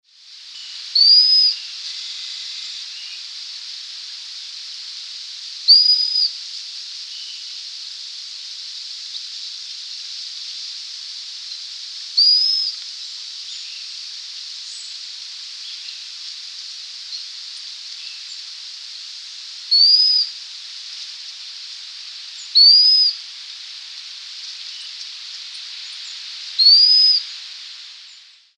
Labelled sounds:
Patagonian Tyrant (Colorhamphus parvirostris)
- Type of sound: song
- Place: PN Conguillio-Laguna Captren, IX Region, Chile
- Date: 2004-02-05